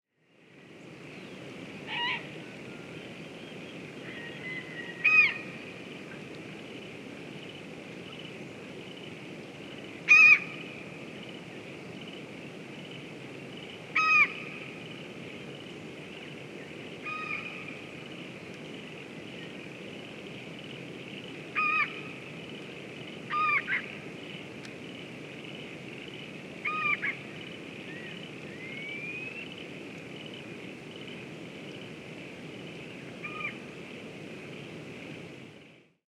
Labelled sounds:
Brown Falcon (Falco berigora)
- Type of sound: call
- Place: Lune River, Huon Valley Council, Tasmania, Australia
- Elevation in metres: 50
- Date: 2020-11-17 18:00